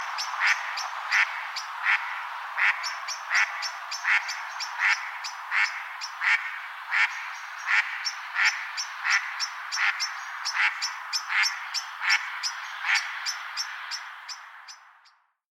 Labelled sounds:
Mallard (Anas platyrhynchos)
- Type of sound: call
- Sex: male
- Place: Cudrefin, Broye-Vully, Vaud, Switzerland
- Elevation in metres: 440
- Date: 2016-02-02 07:45